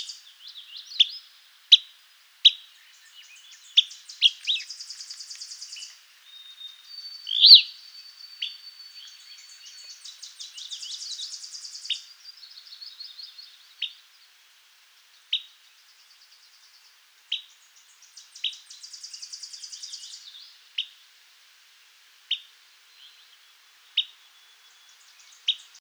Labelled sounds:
Alder Flycatcher (Empidonax alnorum)